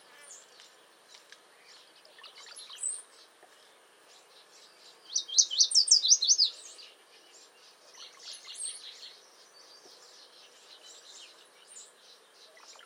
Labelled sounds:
Brown-headed Cowbird (Molothrus ater)